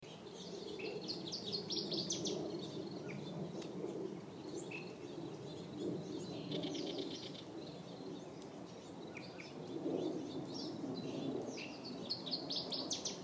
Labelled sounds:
Northern Waterthrush (Parkesia noveboracensis)
- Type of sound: song
- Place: Albuquerque, Bernalillo County, New Mexico, United States
- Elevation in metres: 1500
- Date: 2016-05-18 13:30